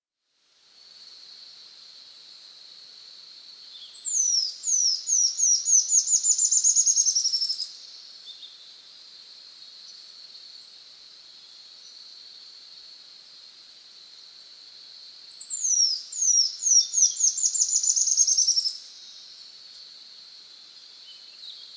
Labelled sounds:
Montane Woodcreeper (Lepidocolaptes lacrymiger)
- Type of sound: song
- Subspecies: warscewiczi
- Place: Lower Satipo road, Junín, Peru
- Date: 2008-08-05 09:15
- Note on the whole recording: ID certainty 100%. (Archiv. tape 537 side A track 93 seq. A)